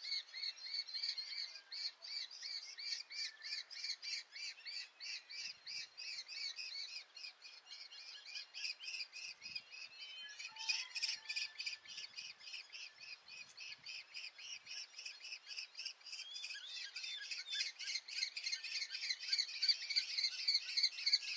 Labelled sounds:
Red-necked Falcon (Falco chicquera)
- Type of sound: begging call